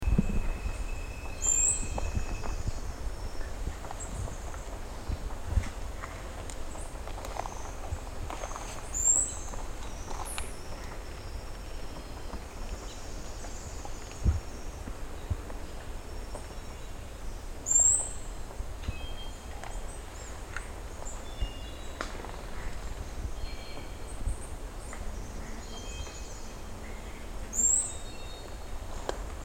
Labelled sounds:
Orange-breasted Fruiteater (Pipreola jucunda)
- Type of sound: song
- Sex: male
- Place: Distrito Metropolitano de Quito, Pichincha, Ecuador
- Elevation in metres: 1900
- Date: 2014-07-08 09:30